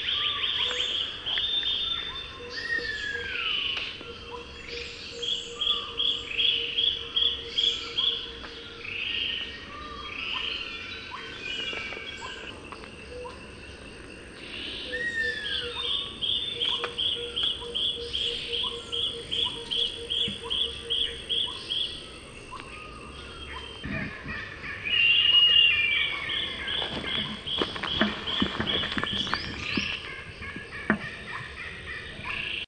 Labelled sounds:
Sharpe's Apalis (Apalis sharpii)
- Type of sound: song